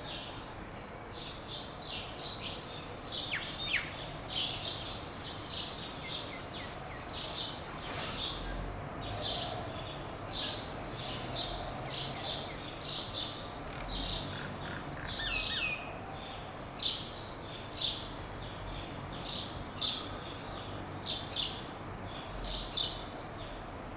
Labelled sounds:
Common Myna (Acridotheres tristis)
- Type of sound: song